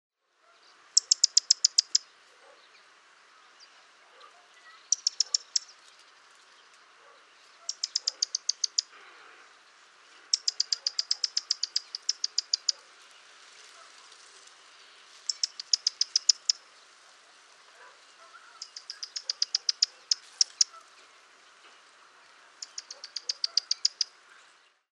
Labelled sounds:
Dusky-tailed Canastero (Pseudasthenes humicola)
- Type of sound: call
- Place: Valparaiso area, V Región, Chile
- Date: 2018-12-07 19:00